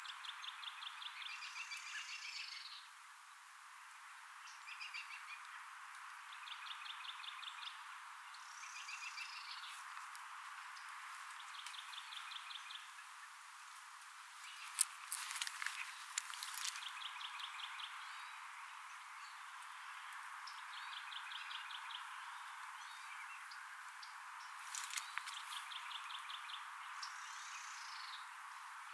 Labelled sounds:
Myrtle Warbler (Setophaga coronata)
- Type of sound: song
- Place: Sandy Hook, Monmouth Co., NJ, United States
- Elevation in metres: 0
- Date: 2022-02-11 08:00